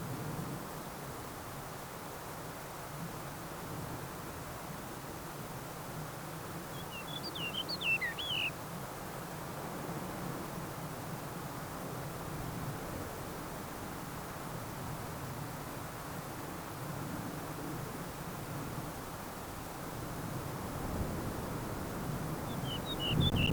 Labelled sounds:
Common Rock Thrush (Monticola saxatilis)
- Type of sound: song